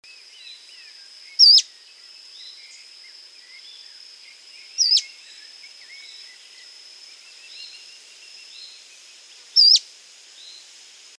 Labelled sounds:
Grey-bellied Spinetail (Synallaxis cinerascens)
- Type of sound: call
- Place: PP Urugua-i, Misiones, Argentina
- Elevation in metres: 320
- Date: 2002-11-20 08:37
- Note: humid forest - 1.5 m above ground in dense bamboo thicket